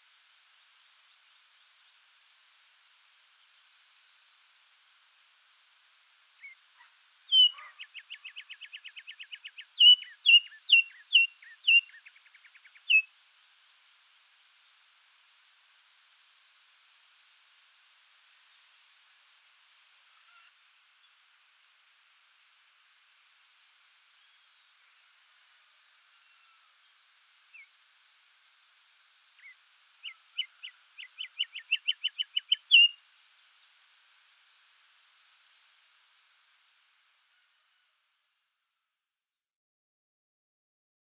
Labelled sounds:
Black-striped Sparrow (Arremonops conirostris)
- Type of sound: song